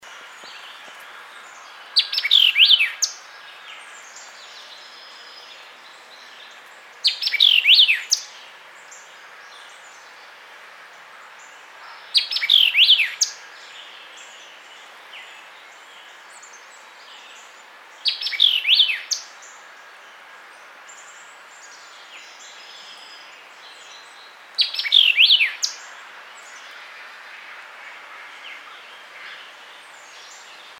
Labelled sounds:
White-eyed Vireo (Vireo griseus)
- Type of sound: song
- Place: W Lancaster, Lancaster Co., Pennsylvania, United States
- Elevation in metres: 90
- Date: 2013-05-18 09:30
- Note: Response to scold tape from a bird perched about 4m up in dead branches over dense brush understory. Same individual as in XC134105, but a different song type